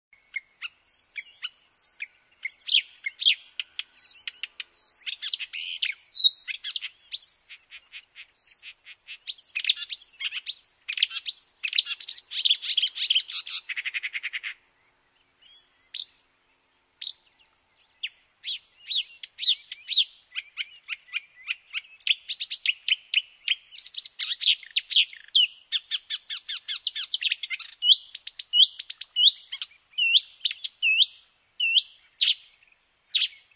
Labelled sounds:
Marsh Warbler (Acrocephalus palustris)
- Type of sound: mimicry/imitation, song
- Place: Flattösund, Kökar, Åland, Finland
- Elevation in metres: 1
- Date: 2015-06-26 23:30
- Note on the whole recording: African birds being mimicked: Southern black Tit (Melaniparus niger) 03:05.927, Rattling Cisticola (Cisticola chiniana) 33:27.883, Pale prinia (Prinia somalica) 01:14.281, Gray-backed Camaroptera (Camaroptera brevicaudata) 26:59.932, Olive Bee-eater (Merops superciliosus) 56:11.325, Bleating Bush Warbler (Camaroptera brachyura) 48:58.353, Boran Cisticola (Cisticola bodessa) 53:12.886, Southern Puffback (Dryoscopus cubla) 01:55.098, 46:07.006, Tawny-flanked Prinia (Prinia subflava) 59:01.783, Scarlet-chested Sunbird (Chalcomitra senegalensis) 55:05.205, White Helmet Shrike (Prionops plumata) 39:01.186. European birds being mimicked: Sand Martin (Riparia riparia) 51:31.741, Bee-eater (Merops apiaster) 34:59.020, Fieldfare (Turdus pilaris) 56:44.241, Blue Tit (Parus caeruleus) 50:29.074, Chaffinch (Fringilla coelebs) 07:03.210, Chaffinch (Fringilla coelebs) 08:20.783, Marsh Tit (Parus palustris) 43:55.990, Tern (Sterna hirundo) 43:59.650, Chiffchaff (Phylloscopus collybita) 56:00.504, House/tree sparrow (Passer sp.) 15:15.381, Greenfinch (Chloris chloris) 42:31.183, Siskin (Carduelis spinus ) 46:23.879, Yellowhammer (Emberiza citrinella) 36:44.241, Yellow Wagtail (Motacilla flava) 26:13.398, Long-eared owl juv. (Asio otus juv.) 49:20.919, House Martin (Delichon urbica) 45:50.594, Heron (Ardea cinerea) 23:30.588, Linnet (Carduelis cannabina) 05:13.857, Jackdaw (Corvus monedula) 41:45.579, Blackbird (Turdus merula) 04:35.042, Crossbill (Loxia Sp.) 39:38.541, Crow (Corvus corone) 35:43.253, Barn Swallow (Hirundo rustica) 44:44.449, Willow Warbler (Phylloscopus trochilus) 55:50.099, Lesser spotted woodpecker (Dendrocopos minor) 14:37.965, Woodcock (Scolopax rusticola) 47:51.713, Thrush Nightingale (Luscinia luscinia) 06:28.359, Nuthatch (Sitta europaea) 21:55.576, Rosefinch (Carpodacus erythrinus) 56:41.631, Redshank (Tringa totanus) 19:11.410, Robin (Erithacus rubecula) 06:14.522, Magpie (Pica pica) 06:05.907, Starling (Sturnus vulgaris) 44:31.078, Goldfinch (Carduelis carduelis) 26:27.544, Oystercatcher (Haematopus ostralegus) 54:19.603, Great Spotted Woodpecker (Dendrocopus major) 51:00.103, Blackcap (Sylvia atricapilla) 55:25.695, 22:48.368, Blackcap/Lesser Whitethroat (Sylvia atricapilla/curruca) 58:50.739, Skylark (Alauda arvensis) 18:31.558, White Wagtail (Motacilla alba) 58:33.976, Reed Bunting (Emberiza schoeniclus) 39:15.509, Great Tit (Parus major) 51:44.289, Swift (Apus apus) 13:02.831, Garden Warbler (Sylvia borin) 25:17.522, Tree Pipit (Anthus trivialis) 20:58.220, Red-backed Shrike (Lanius collurio) 29:45.046, Whitethroat (Sylvia communis) 57:55.869. Recurring yet unidentified sounds: Blåmeslövsångare 56:19.615, Bush Warbler? 32:24.025, Cisticola2 51:24.024, Cisticola3 01:43.065, Fallande hi 29:00.704, Flute-like2 08:38.087, Chiffchaff? 34:32.771, Woodpecker? 39:13.598, Woodpecker1 04:59.991, Woodpecker2 12:10.136, Ih2 30:37.664, Iih 01:36.995, Iiiiih 08:30.534, Kaj 27:55.149, Klikli 09:29.570, Klink 51:48.402, Knack 40:23.618, Knirrknarr 55:44.370, Kolonk 30:48.067, Kvääh 59:35.946, Barn Swallow? 06:58.253, Unknown Cisticola 36:08.968, Rri-te 18:59.536, Rrri-rru-rru 04:57.645, Rrui2 14:01.453, Rrui3 30:35.839, Rrui4 07:29.379, Sunbird? 29:14.070, European Goldfinch? 08:44.101, Svartbenelik 19:44.497, Svartbenelik2 40:39.116, Cricket 10:36.640, Cricket2 07:44.942, Great/blue tit 46:36.344, Ti-tock 04:23.796, Tjabb 54:24.395, Tjabb3 06:00.972, Tju 53:28.304, Tju2 16:53.540, Tju3 51:33.463, Tui 17:40.965, Tu-i1 05:38.577, Tu-i2 33:16.894, Tu-ä 28:57.631, Tä-i 19:50.385, Tää 47:28.803, Common Whitethroat? 59:50.585, U-e 53:03.900, U-i 53:05.670, Wader tuitui 27:26.480, Vibrato5 24:07.812, Vutt 14:23.005, Ziit 52:58.972, Äh-ä 22:59.923 Label files for use with Audacity can be downloaded here. The way to use these it by downloading the sound file from Xeno Canto, downloading one or more of these label files by selecting 'save as' and then importing the sound file and the label file(s) into Audacity. It presents identified European and African species using Scientific names, Common Swedish names and Common English names, respectively. A set of recurring unidentified sounds are also labelled, using onomatopoetic and other mnemonics. An Audacity file with identifications as labels in three tracks, in Swedish, Latin and English can be downloaded by clicking here Mp3 files with identifications can be downloaded by clicking here: latin english swedish. Most media players will not present the text data, so a plugin has to be installed, like for example MiniLyrics (freeware). All identifications are tentative, so any input on misidentifications or on bird species not yet identified is most appreciated! SNR ≤60dB